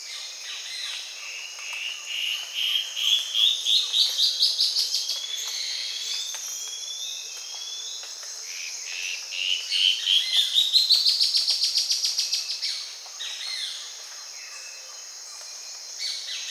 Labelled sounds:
Dusky-throated Antshrike (Thamnomanes ardesiacus)
- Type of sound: call, song
- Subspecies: ardesiacus
- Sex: female, male
- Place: Sani Lodge, Sucumbíos, Ecuador
- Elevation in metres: 240
- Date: 2019-06-26 06:30